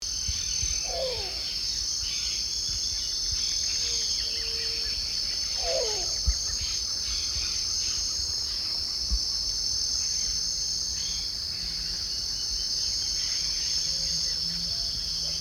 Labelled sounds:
Zigzag Heron (Zebrilus undulatus)
- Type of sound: call
- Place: Fazenda Santa Tereza, Rio Pixaim, Mato Grosso, Brazil
- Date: 2009-05-12 06:27